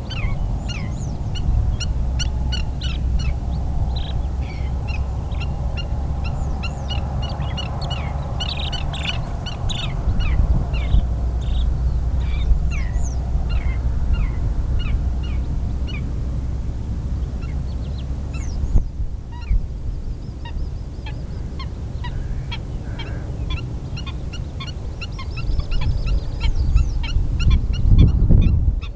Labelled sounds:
Black-winged Stilt (Himantopus himantopus)